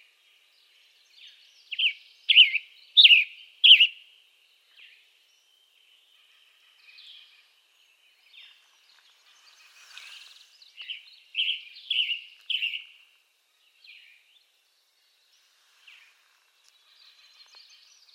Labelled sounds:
Western Tanager (Piranga ludoviciana)
- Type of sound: dawn song